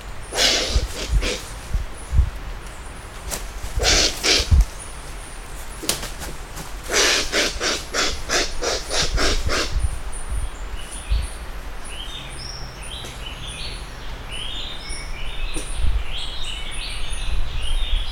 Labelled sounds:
Black Vulture (Coragyps atratus)
- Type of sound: call